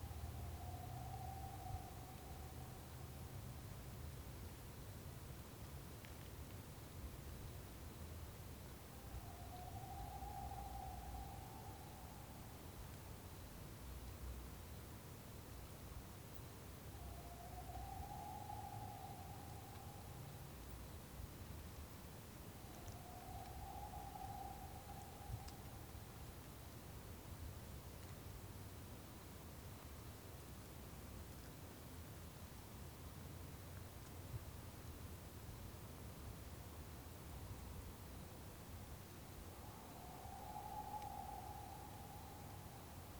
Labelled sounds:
Tawny Owl (Strix aluco)